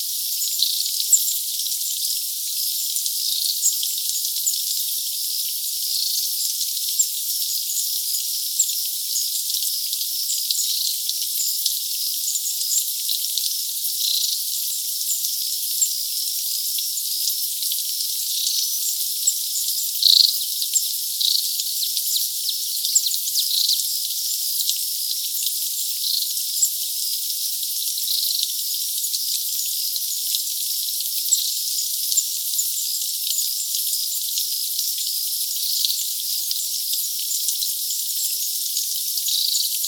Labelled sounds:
Cinnamon Bracken Warbler (Bradypterus cinnamomeus)
- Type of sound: call
- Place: Rock wall, Chita Forest, southern Udzungwa Scarp (btw Funo and Suni camps), Tanzania
- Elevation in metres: 1348
- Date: 2019-07-09 13:00